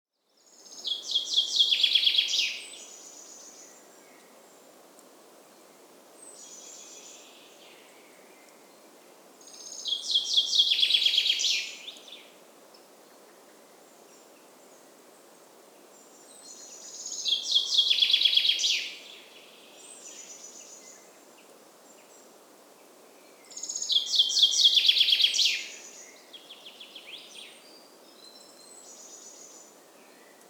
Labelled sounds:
Common Chaffinch (Fringilla coelebs)
- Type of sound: song
- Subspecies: transcaspia
- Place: Makarud, Mazandaran Province, Iran
- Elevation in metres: 1400
- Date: 2022-04-19 05:30